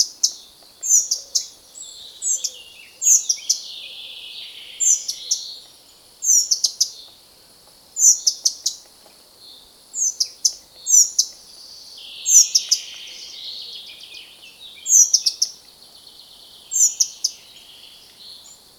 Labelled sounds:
Spotted Flycatcher (Muscicapa striata)
- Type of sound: alarm call